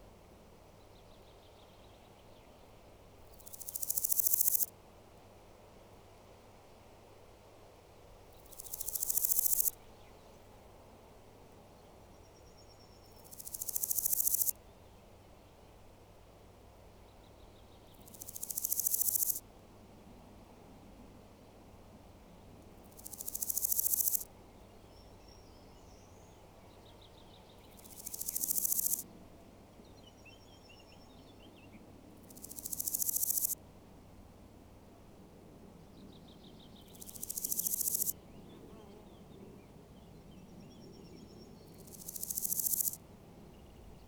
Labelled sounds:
Chrysochraon dispar
- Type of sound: calling song